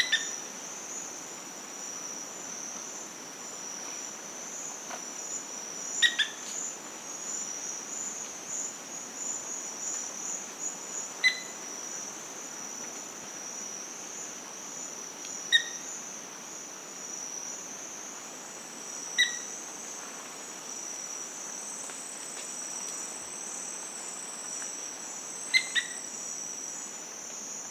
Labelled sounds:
Boat-billed Tody-Tyrant (Hemitriccus josephinae)